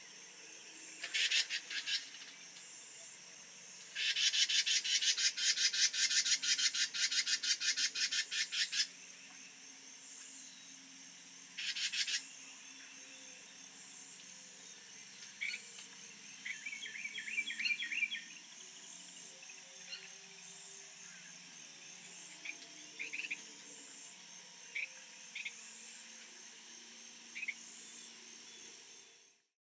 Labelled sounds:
Carolina Wren (Thryothorus ludovicianus)
- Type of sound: call